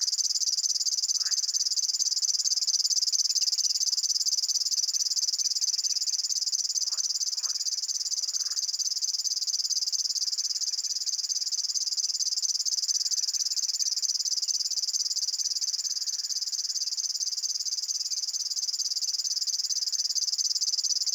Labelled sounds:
River Warbler (Locustella fluviatilis)
- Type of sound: song